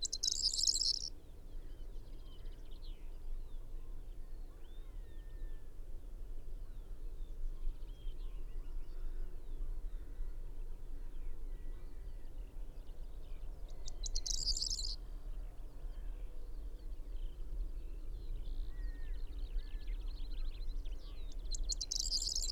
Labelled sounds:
Corn Bunting (Emberiza calandra)
- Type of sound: song